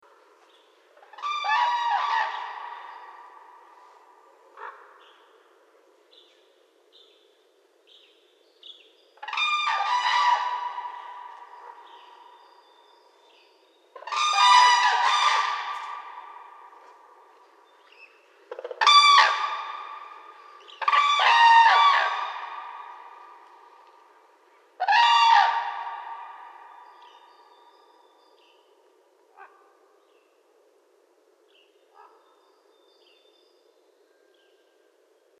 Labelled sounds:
Common Crane (Grus grus)
- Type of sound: flight call
- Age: juvenile
- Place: Gmina Kampinos (near Kampinos), warszawski zachodni, mazowieckie, Poland
- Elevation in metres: 90
- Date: 2018-03-07 15:40